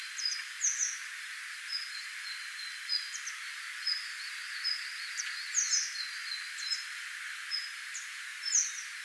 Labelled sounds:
White Wagtail (Motacilla alba)
- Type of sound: call
- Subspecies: baicalensis
- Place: Baikal Ringing Station, Tankhoy, Irkutsk, Russian Federation
- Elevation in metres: 440
- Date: 2018-05-25 04:48